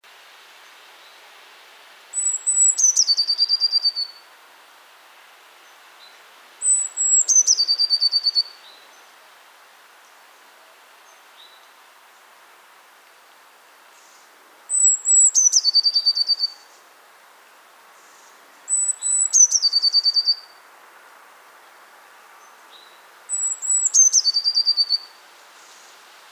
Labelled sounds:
Eurasian Blue Tit (Cyanistes caeruleus)
- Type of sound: song
- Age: adult
- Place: D, NW, LEV, Opladen. Imbacher Weg, Garten und Gartenbrachen, Germany
- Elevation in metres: 80
- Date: 2020-02-13 17:03